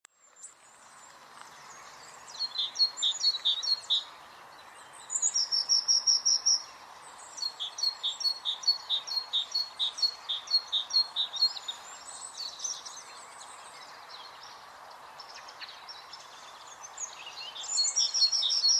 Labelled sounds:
Great Tit (Parus major)
- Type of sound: call, song
- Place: Margem do Rio Minho, Vila Nova de Cerveira, Viana do Castelo, Portugal
- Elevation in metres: 0
- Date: 2020-02-15 07:39